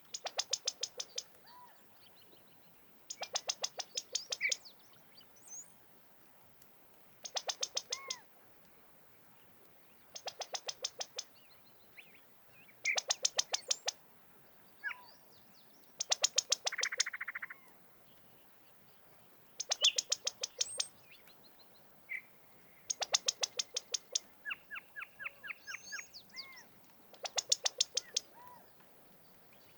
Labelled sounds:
California Quail (Callipepla californica)